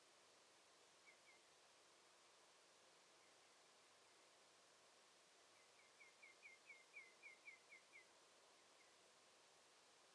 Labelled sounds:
Common Greenshank (Tringa nebularia)
- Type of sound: nocturnal flight call
- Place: Arrondissement de Caen (near Feuguerolles-Bully), Calvados, Normandie, France
- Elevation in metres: 60
- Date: 2022-05-02 02:40